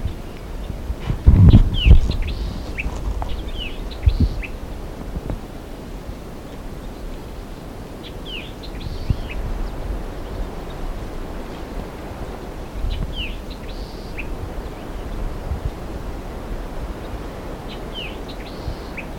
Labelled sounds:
White-eyed Vireo (Vireo griseus)
- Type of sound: song